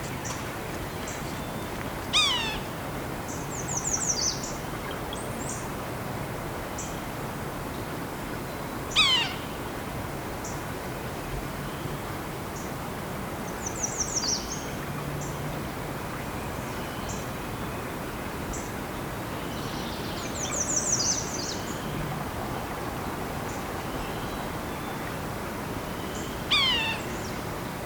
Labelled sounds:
Yellow-bellied Sapsucker (Sphyrapicus varius)
- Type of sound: call
- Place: Au Sable SF - Big Creek Rd, Michigan, United States
- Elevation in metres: 180
- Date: 2018-05-11 11:00